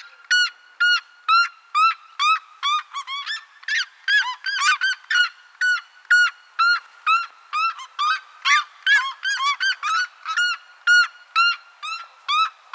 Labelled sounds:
Red-legged Seriema (Cariama cristata)
- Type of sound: song